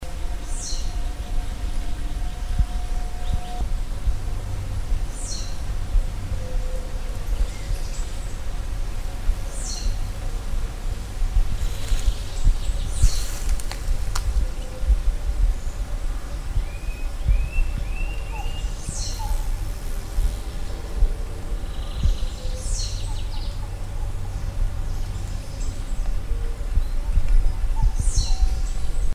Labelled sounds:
Blue-black Grassquit (Volatinia jacarina)
- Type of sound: song
- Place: Parque Nacional Natural Macuira, Colombia
- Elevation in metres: 500
- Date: 2005-07-05 08:00